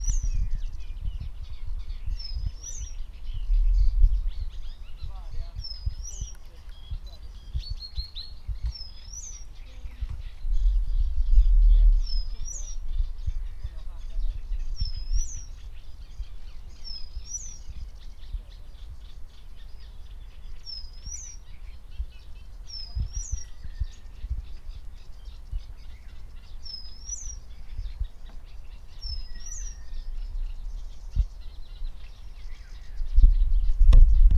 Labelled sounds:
Eurasian Penduline Tit (Remiz pendulinus)
- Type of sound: call, song
- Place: Őzetanyai halastavak, Székely, Szabolcs-Szatmár-Bereg, Hungary
- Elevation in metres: 100
- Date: 2015-07-01 09:47
- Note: It was near the bird's nest. ::: Technical details: only a ZOOM H1 V2